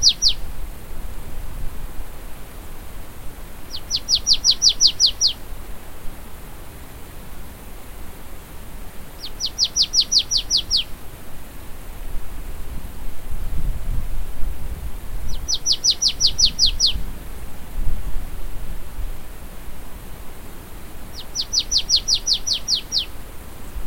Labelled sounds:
Marsh Tit (Poecile palustris)
- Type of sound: song